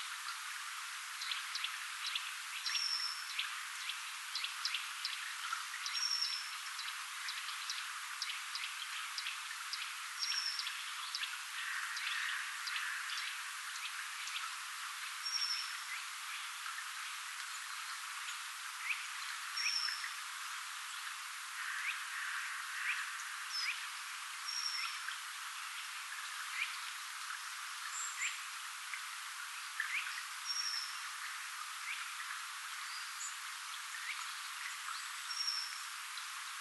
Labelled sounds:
Eurasian Nuthatch (Sitta europaea)
- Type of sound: alarm call